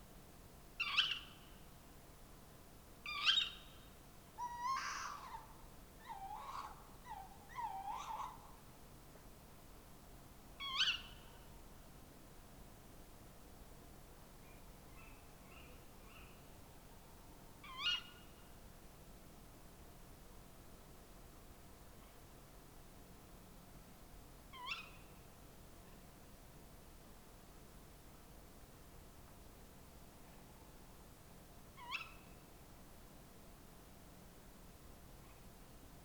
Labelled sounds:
Tawny Owl (Strix aluco)
- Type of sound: call